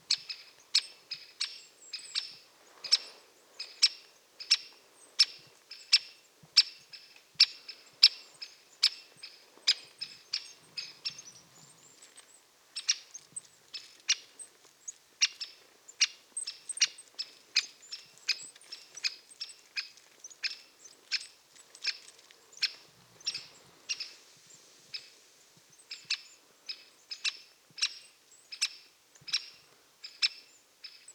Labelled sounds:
Great Spotted Woodpecker (Dendrocopos major)